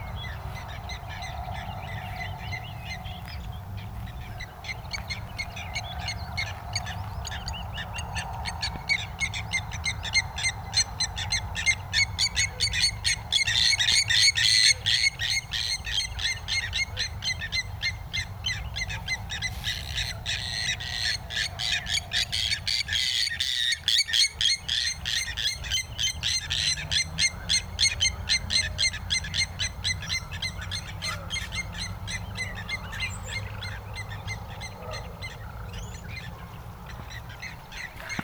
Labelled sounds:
Blacksmith Lapwing (Vanellus armatus)